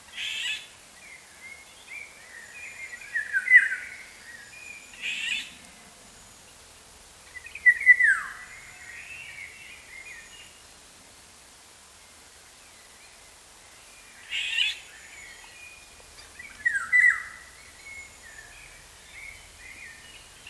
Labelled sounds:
Eurasian Golden Oriole (Oriolus oriolus)